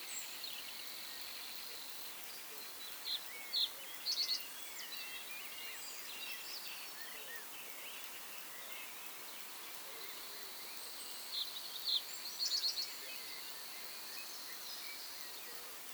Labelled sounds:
Savi's Warbler (Locustella luscinioides)